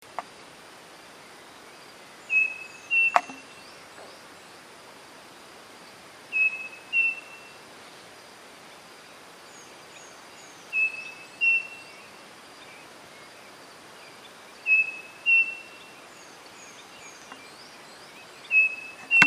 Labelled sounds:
Striped Cuckoo (Tapera naevia)
- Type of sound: call
- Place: Palma Sola, Santa Catarina, Brazil
- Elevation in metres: 850
- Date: 2013-09-10 17:30